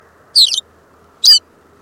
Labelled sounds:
Tibetan Snowfinch (Montifringilla henrici)
- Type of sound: call
- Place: Hainan Zangzuzizhizhou, Qinghai Sheng, China
- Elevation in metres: 4600
- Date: 2016-06-16 09:00